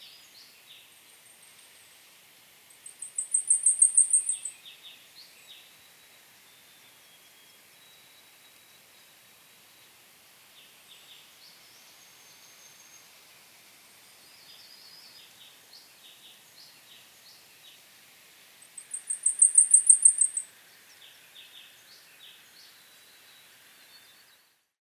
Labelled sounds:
Blackpoll Warbler (Setophaga striata)
- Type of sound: song